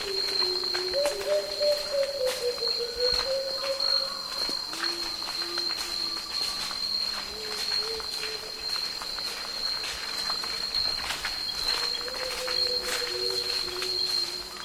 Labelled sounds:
Bay Coucal (Centropus celebensis)
- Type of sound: call
- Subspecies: celebensis
- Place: Tangkoko Nature Reserve, Sulawesi, Indonesia
- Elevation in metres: 10
- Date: 2013-09-19 04:30
- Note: Still dark while walking to the Ochre-bellied Boobook site